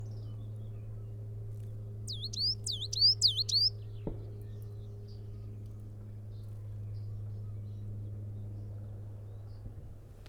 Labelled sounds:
Coal Tit (Periparus ater)
- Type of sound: song
- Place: Ryedale District (near West Lutton), North Yorkshire, England, United Kingdom
- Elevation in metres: 100
- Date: 2017-04-18 07:50
- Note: Coal tit song ... not filtered ... parabolic ... background noise